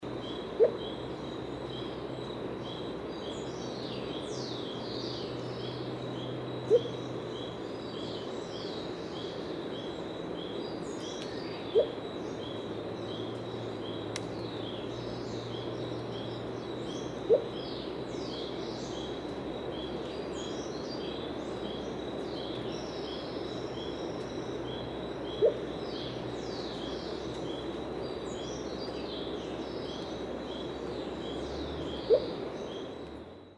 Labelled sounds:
Andean Motmot (Momotus aequatorialis)
- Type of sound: Atypical song
- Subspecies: aequatorialis
- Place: SFF Otun-Quimbaya, Pereira, Risaralda, C Andes, Colombia
- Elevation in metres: 1875
- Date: 2012-04-26 07:46
- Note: Disturbed montane forest with exotic pines